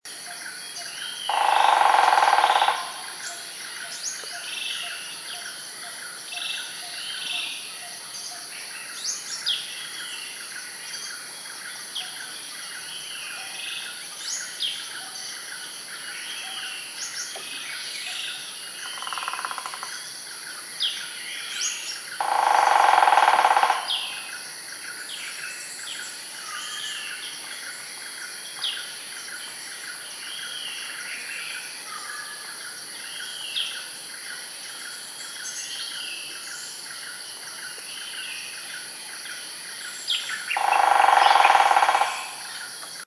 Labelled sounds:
Pale-headed Woodpecker (Gecinulus grantia)
- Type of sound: drumming
- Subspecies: indochinensis
- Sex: male
- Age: adult
- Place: Cát Tiên National Park, Tân Phú, Dong Nai, Vietnam
- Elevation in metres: 130
- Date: 2023-03-23 07:00
- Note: Same as XC799441 & XC799443